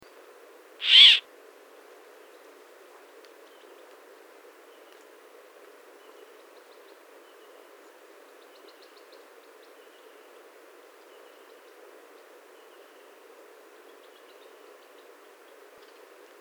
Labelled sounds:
Bay-vented Cotinga (Doliornis sclateri)
- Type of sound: song
- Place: Bosque Unchog, Huanuco, Peru
- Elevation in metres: 3500
- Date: 2009-12-12 06:45